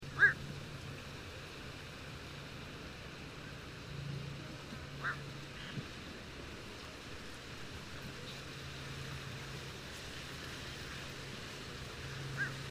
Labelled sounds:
Black-crowned Night Heron (Nycticorax nycticorax)
- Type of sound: flight call
- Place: Embut, Delta de l'Ebre, Catalunya, Spain
- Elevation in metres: 0
- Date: 2015-07-19 19:20